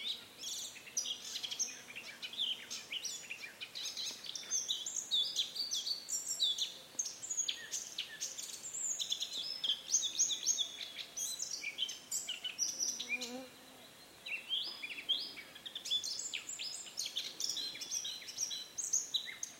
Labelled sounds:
Eurasian Blackcap (Sylvia atricapilla)